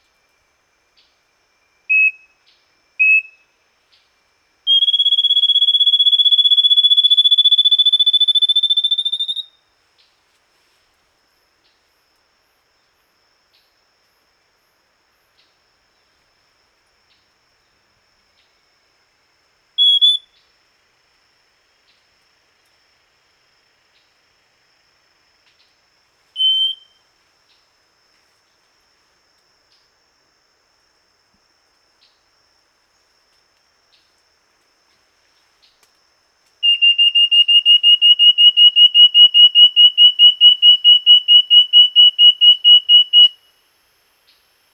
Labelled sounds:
Wing-banded Wren (Microcerculus bambla)
- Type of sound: song